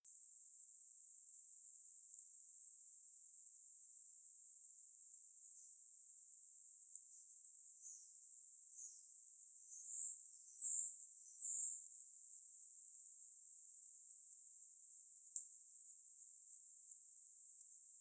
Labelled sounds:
Great Tit (Parus major)
- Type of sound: call, warning
- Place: Falsterbo bird observatory and ringing station, Sweden
- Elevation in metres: 10
- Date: 2019-03-31 18:33